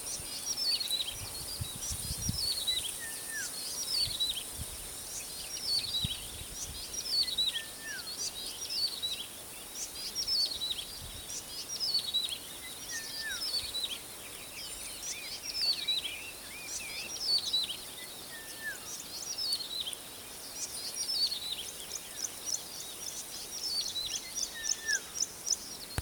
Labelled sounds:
Yellow-bellied Prinia (Prinia flaviventris)
- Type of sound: song